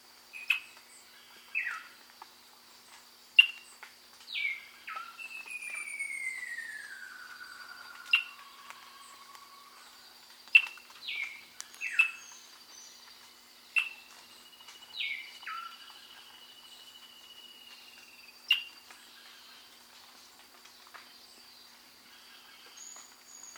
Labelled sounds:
Slaty Bristlefront (Merulaxis ater)